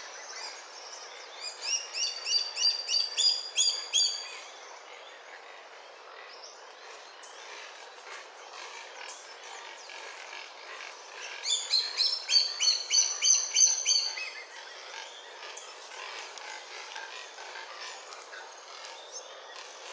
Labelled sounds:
Common Black Hawk (Buteogallus anthracinus)
- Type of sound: song